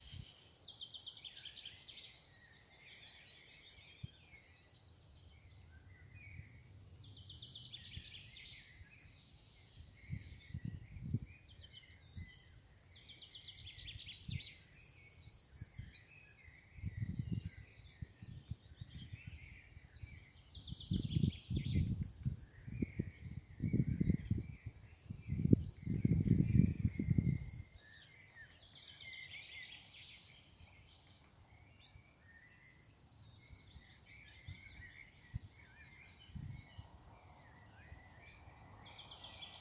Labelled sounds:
Spotted Flycatcher (Muscicapa striata)
- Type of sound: song
- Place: Lindholmen, Sweden
- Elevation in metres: 30
- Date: 2022-05-18 09:00